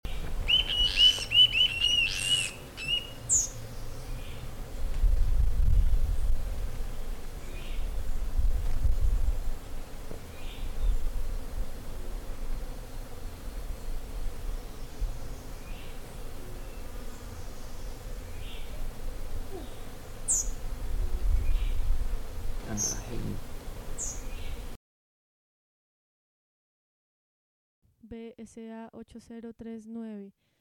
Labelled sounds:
Black-capped Tanager (Stilpnia heinei)
- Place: Vereda El Laurel, Hacienda Termópilas, Colombia
- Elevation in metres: 2250
- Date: 2002-02-26